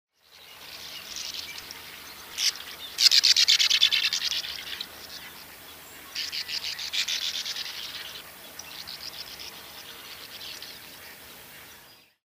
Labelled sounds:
Sand Martin (Riparia riparia)
- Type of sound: flight call
- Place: Cheyenne Bottoms, Barton County, Kansas, United States
- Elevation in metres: 550
- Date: 2015-05-24 14:58